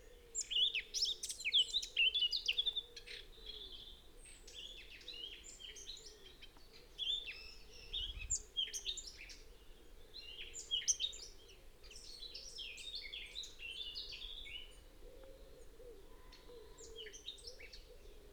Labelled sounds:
Eurasian Blackcap (Sylvia atricapilla)
- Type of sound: song